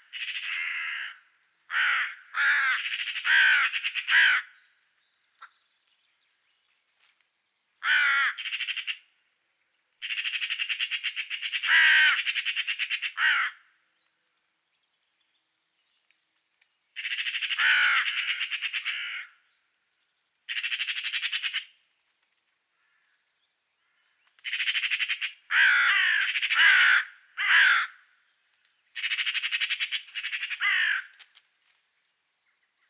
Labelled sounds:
Eurasian Magpie (Pica pica)
- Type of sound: alarm call